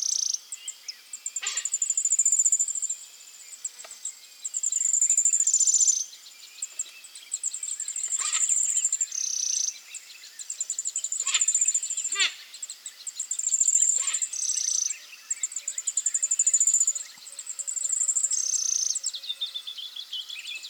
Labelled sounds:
Red-throated Twinspot (Hypargos niveoguttatus)